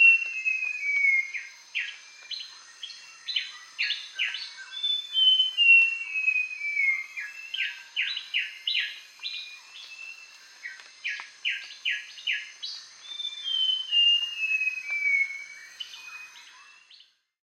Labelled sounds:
Moustached Babbler (Malacopteron magnirostre)